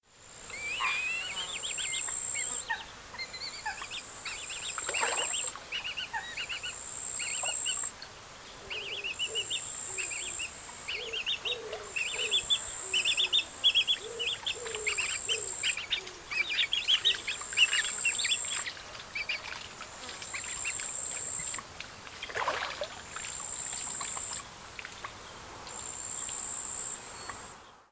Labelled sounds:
Eurasian Coot (Fulica atra)
- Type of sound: begging call
- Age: juvenile
- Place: Torano, TE, Italy
- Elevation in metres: 190
- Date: 2016-06-29 18:30
- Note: Four or five chicks moving in shallow water among reeds with an adult and begging for food